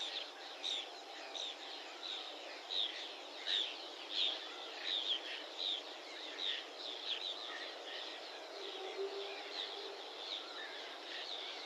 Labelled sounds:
Whiskered Tern (Chlidonias hybrida)